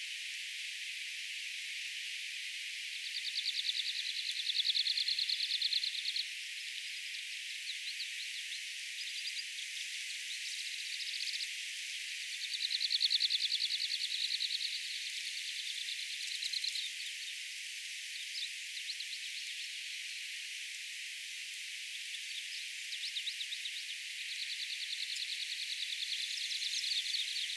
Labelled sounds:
Arctic Warbler (Phylloscopus borealis)
- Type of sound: song